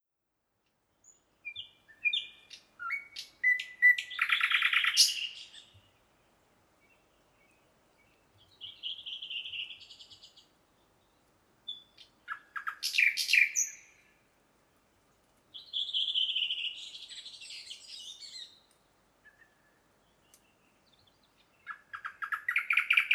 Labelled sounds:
Thrush Nightingale (Luscinia luscinia)
- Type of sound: song
- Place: Holmö by, Västerbottens län, Sweden
- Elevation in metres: 10
- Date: 2021-06-24 00:00